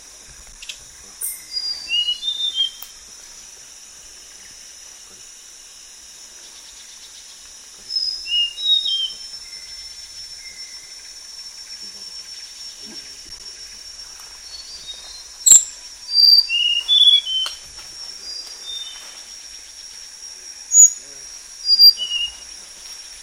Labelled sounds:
Grey-chested Jungle Flycatcher (Cyornis umbratilis)
- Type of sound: song
- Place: Borneo Rainforest Lodge, Danum Valley, Sabah, Borneo, Malaysia
- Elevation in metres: 170
- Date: 2015-04-15 11:00